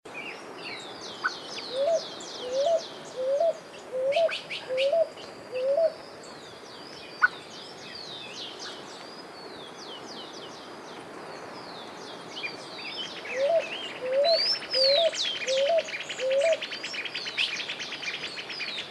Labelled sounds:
Picui Ground Dove (Columbina picui)
- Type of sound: song
- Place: Zona Archeologica Toro Muerto, Saipina, Santa Cruz, Bolivia
- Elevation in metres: 1370
- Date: 2021-02-26 18:40
- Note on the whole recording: DCB 832-8